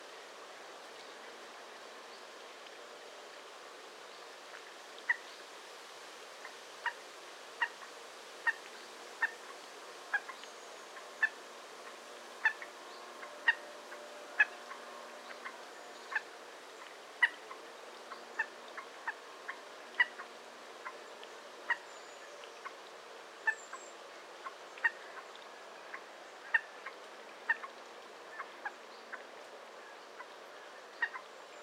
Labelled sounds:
Eurasian Coot (Fulica atra)
- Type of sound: call
- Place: Hensies, Hainaut, Wallonie, Belgium
- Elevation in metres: 20
- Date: 2020-10-31 15:45